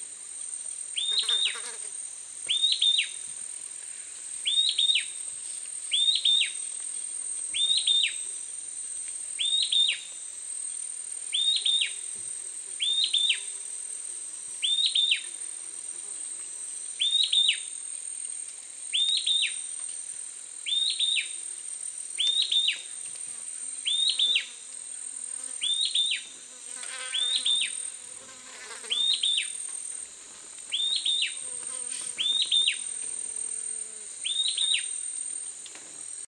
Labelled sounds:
Dot-backed Antbird (Hylophylax punctulatus)
- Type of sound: song